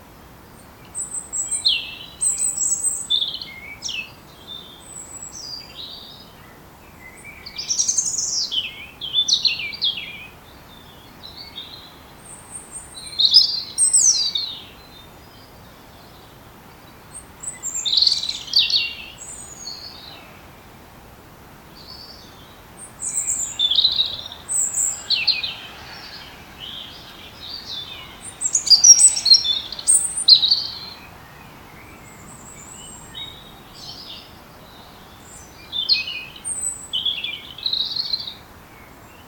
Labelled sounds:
European Robin (Erithacus rubecula)
- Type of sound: song